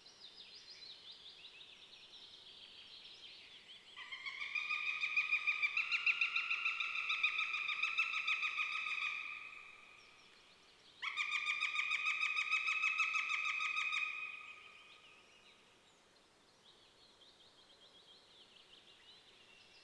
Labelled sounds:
Northern Goshawk (Accipiter gentilis)
- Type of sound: call